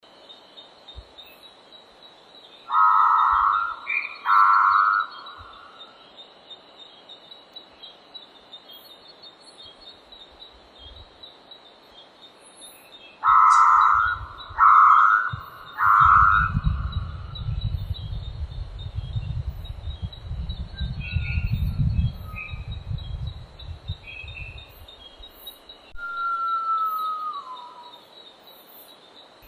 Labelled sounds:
Javan Frogmouth (Batrachostomus javensis)
- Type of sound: call
- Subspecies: javensis
- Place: Gunung Gede National Park, Java, Indonesia
- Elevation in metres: 1450
- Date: 2009-10-20 03:30